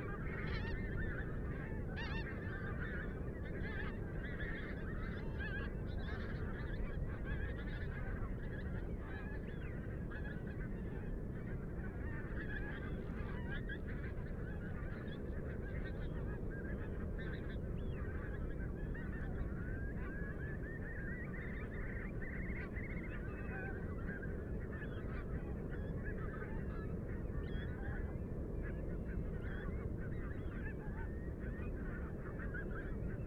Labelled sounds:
Pink-footed Goose (Anser brachyrhynchus)